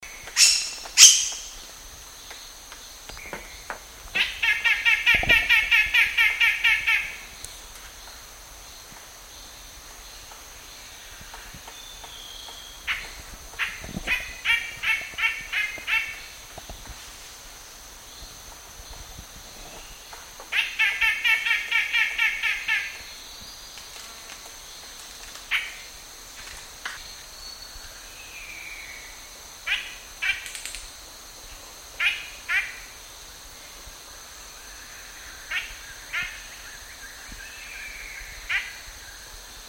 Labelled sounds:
White-throated Bulbul (Alophoixus flaveolus)
- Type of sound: call, song
- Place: Chong Yen, Mae Wong NP, Thailand
- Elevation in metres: 1200
- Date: 2016-06-23 07:30